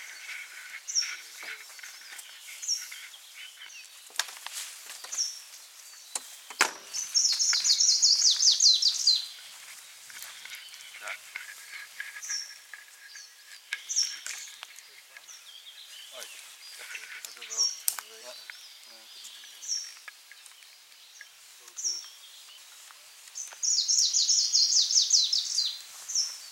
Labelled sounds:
Greenish Warbler (Phylloscopus trochiloides)